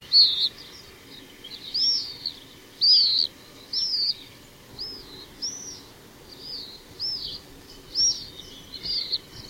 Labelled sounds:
Pallid Swift (Apus pallidus)
- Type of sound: flight call
- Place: Kenitra, Gharb-Chrarda-Beni Hssen, Morocco
- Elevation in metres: 10
- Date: 2012-04-27 06:00